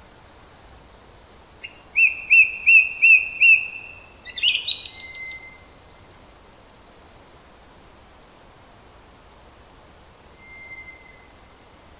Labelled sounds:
Song Thrush (Turdus philomelos)
- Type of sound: song